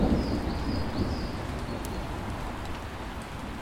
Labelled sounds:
Coal Tit (Periparus ater)
- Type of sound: song
- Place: Alta Ribagorça (near Vilaller), Lleida, Catalunya, Spain
- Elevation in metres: 1600
- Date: 2020-07-12 12:30